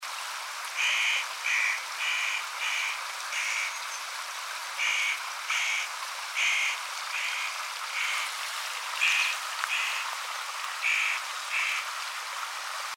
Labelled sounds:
Spotted Nutcracker (Nucifraga caryocatactes)
- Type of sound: call
- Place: Potoczek, Kłodzko County, Lower Silesian Voivodeship, Poland
- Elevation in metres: 700
- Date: 2022-01-02 08:30